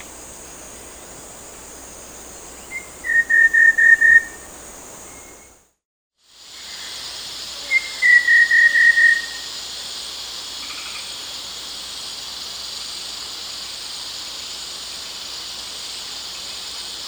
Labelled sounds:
White-rumped Robin (Peneothello bimaculata)
- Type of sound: song